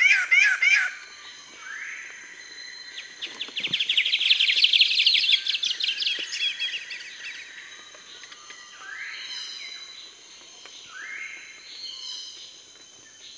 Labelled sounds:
Standardwing (Semioptera wallacii)
- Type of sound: song